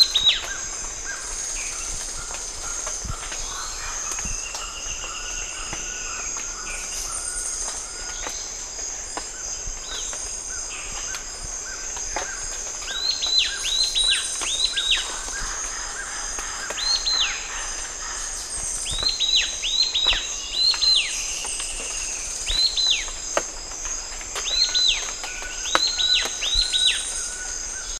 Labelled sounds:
Dot-backed Antbird (Hylophylax punctulatus)
- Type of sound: song